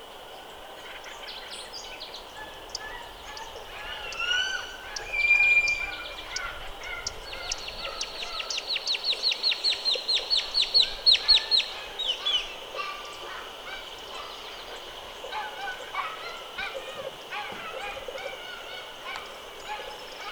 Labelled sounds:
Great-tailed Grackle (Quiscalus mexicanus)
- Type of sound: call